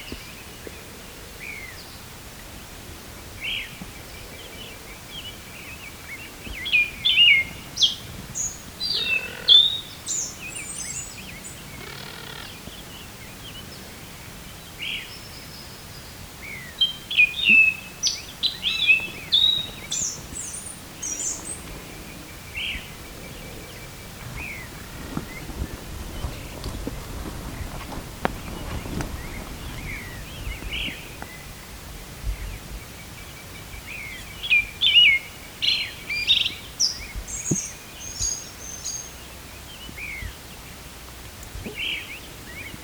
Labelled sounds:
Andean Slaty Thrush (Turdus nigriceps)
- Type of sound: song